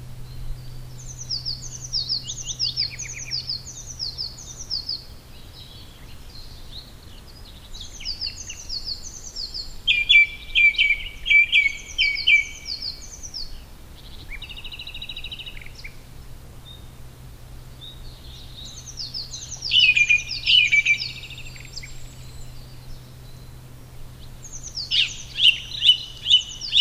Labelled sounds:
Song Thrush (Turdus philomelos)
- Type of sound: song